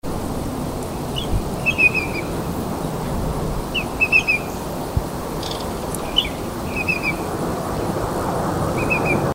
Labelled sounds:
Greater Yellowlegs (Tringa melanoleuca)
- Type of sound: call
- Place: Bayou La Batre, Alabama, United States
- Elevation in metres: 20
- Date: 2010-10-20
- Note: Two birds on a marsh pond in shallow water